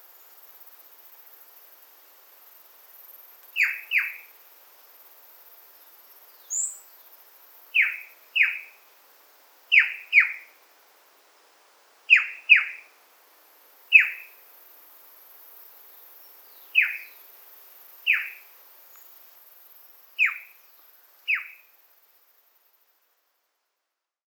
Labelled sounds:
Black-chested Jay (Cyanocorax affinis)
- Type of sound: call